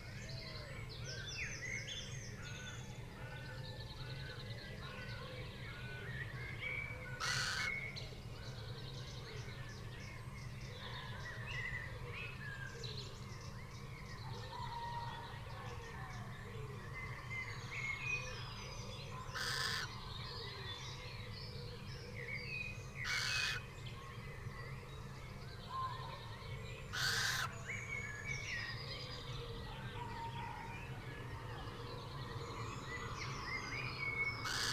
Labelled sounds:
Little Owl (Athene noctua)
- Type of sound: call